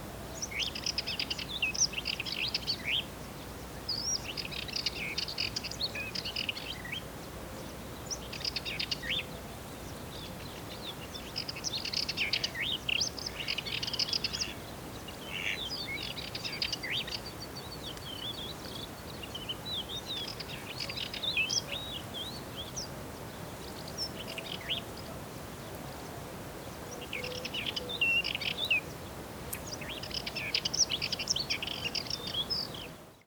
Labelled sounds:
Sardinian Warbler (Curruca melanocephala)
- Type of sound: song